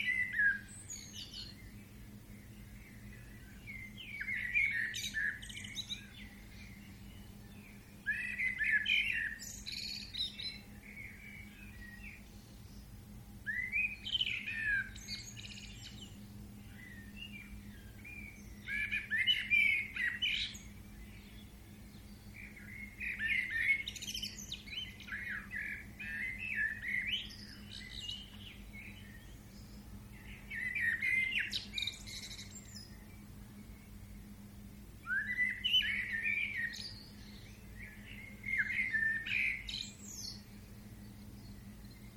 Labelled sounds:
Common Blackbird (Turdus merula)
- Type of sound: song